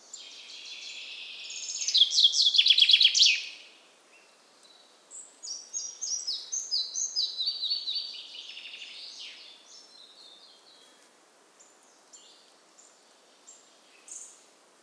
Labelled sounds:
Common Chaffinch (Fringilla coelebs)
- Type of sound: song